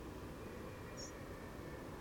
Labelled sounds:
Spotted Flycatcher (Muscicapa striata)
- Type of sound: flight call, nocturnal flight call
- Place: Arrondissement de Coutances (near Hauteville-sur-Mer), Manche, Normandie, France
- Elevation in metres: 20
- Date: 2022-09-10 23:08